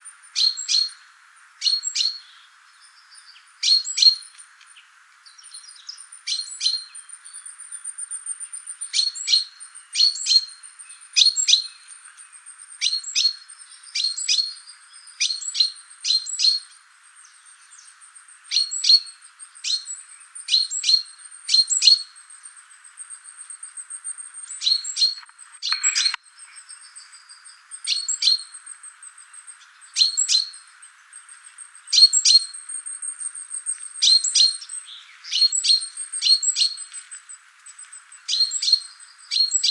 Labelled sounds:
Great Tit (Parus major)
- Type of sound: call
- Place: Augsburg, Siebentischwald, near Preßmarsches Gut, Germany
- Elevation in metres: 500
- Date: 2014-02-17 08:30